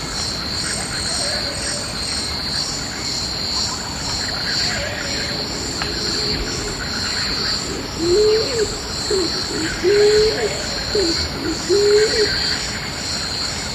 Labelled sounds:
Scaled Pigeon (Patagioenas speciosa)
- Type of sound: song